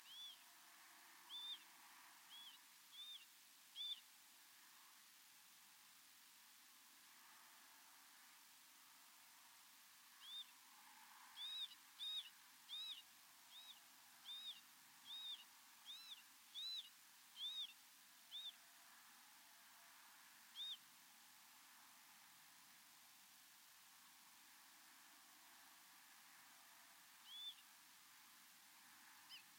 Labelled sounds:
Northern Lapwing (Vanellus vanellus)
- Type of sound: alarm call
- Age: adult
- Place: Rietberger Emsniederung (near Rietberg), Gütersloh, Nordrhein-Westfalen, Germany
- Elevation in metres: 80
- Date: 2014-04-06 23:45
- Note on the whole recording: Intensive alarm calls of several Vanellus vanellus individuals during a putative nocturnal egg predation event. Prior to the focal night there were eight clutches on a extensively managed meadow of which just two were still incubated at the next survey two days after the recording. (Extract of continous recording using a Olympus VN-713 PC audio recorder)